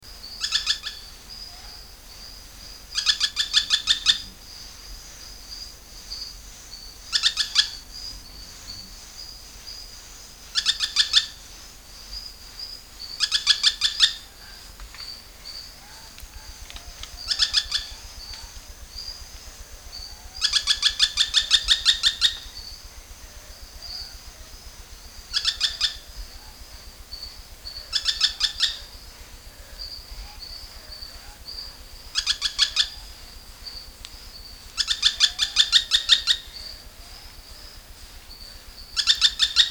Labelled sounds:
Buff-throated Tody-Tyrant (Hemitriccus rufigularis)
- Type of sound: song
- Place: Madre de Dios; Manu, near Pantiacolla Lodge, Peru
- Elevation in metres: 750
- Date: 2003-10-06